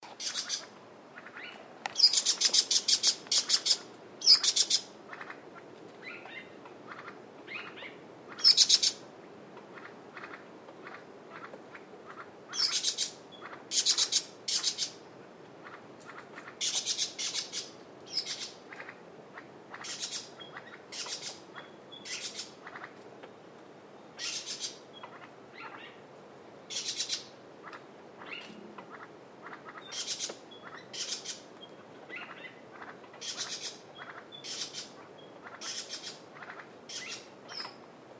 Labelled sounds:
Common Square-tailed Drongo (Dicrurus ludwigii)
- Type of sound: call
- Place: Idutywa (near Ntshangase), Amatole, Eastern Cape, South Africa
- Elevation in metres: 80
- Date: 2017-07-02 15:00
- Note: Bird heard calling while moving through a coastal forest in winter